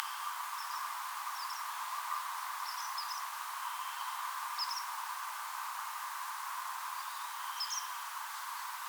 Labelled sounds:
Barn Swallow (Hirundo rustica)
- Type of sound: call
- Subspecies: tytleri
- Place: Baikal Ringing Station, Tankhoy, Irkutsk, Russian Federation
- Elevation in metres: 440
- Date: 2018-06-04 09:29